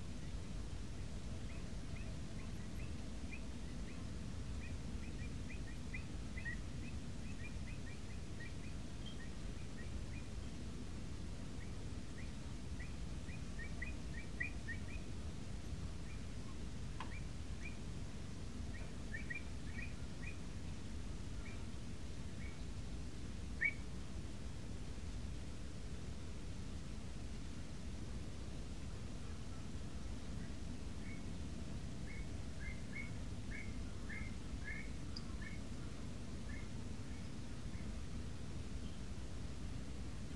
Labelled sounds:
Pied Avocet (Recurvirostra avosetta)
- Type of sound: nocturnal flight call